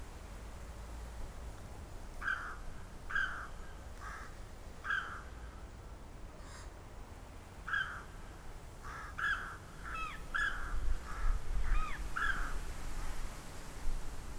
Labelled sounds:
Rook (Corvus frugilegus)
- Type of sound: aberrant, call
- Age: adult
- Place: Bangor, Gwynedd, Wales, United Kingdom
- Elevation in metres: 70
- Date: 2022-05-10 19:00
- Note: Recorded using Olympus LS-P1 and a clippy EM172 microphone. No modifications to the recording. Bird in tree around nest. I've been hearing this Rook call for the past few months and presume it's the same individual and an abberation